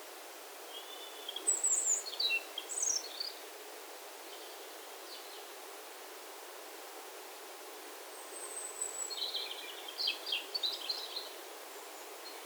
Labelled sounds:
European Robin (Erithacus rubecula)
- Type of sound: song